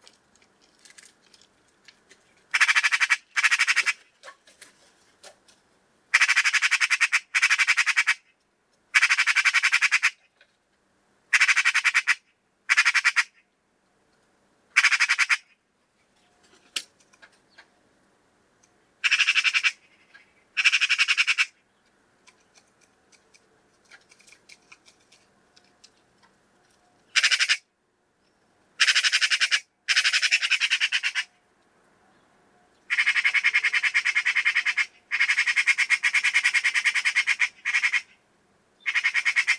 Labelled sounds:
Hooded Crow (Corvus cornix)
- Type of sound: call